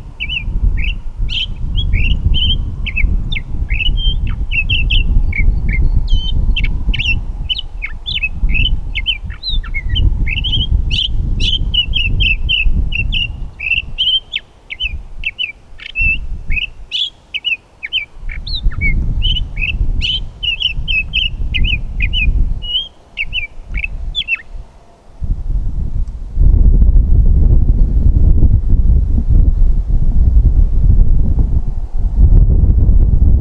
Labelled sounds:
Ant-eating Chat (Myrmecocichla formicivora)
- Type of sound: call